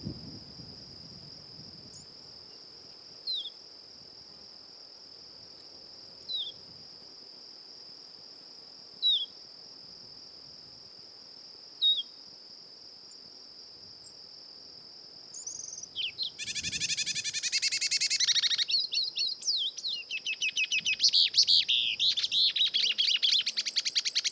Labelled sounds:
Tropeiro Seedeater (Sporophila beltoni)